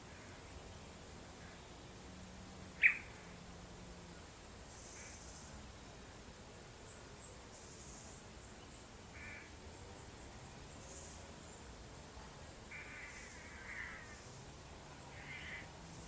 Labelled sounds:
Blue Manakin (Chiroxiphia caudata)